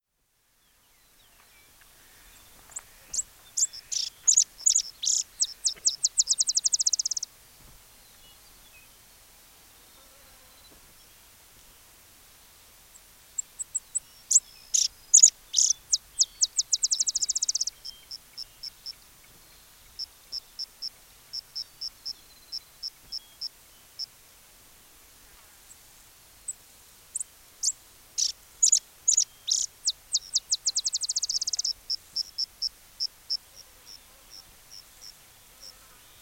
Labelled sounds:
Botteri's Sparrow (Peucaea botterii)
- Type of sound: song
- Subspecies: arizonae
- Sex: male
- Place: Stateline Road, near Portal, Arizona, United States
- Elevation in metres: 1300
- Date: 2015-08-06 08:00